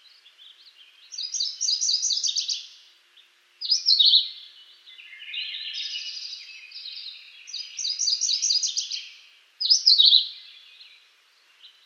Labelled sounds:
Magnolia Warbler (Setophaga magnolia)
- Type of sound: song